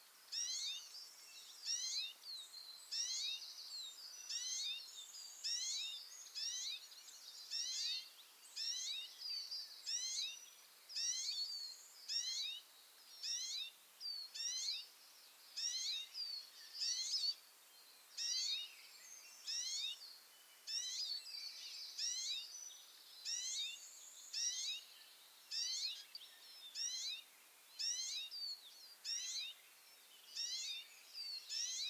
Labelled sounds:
Lesser Redpoll (Acanthis cabaret)
- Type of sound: call